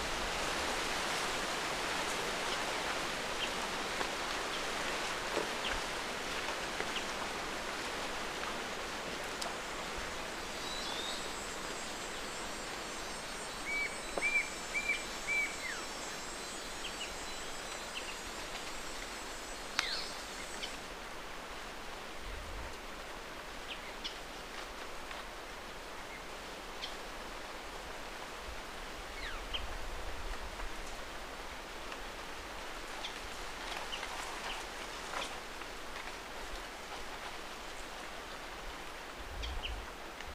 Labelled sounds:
Sclater's Antwren (Myrmotherula sclateri)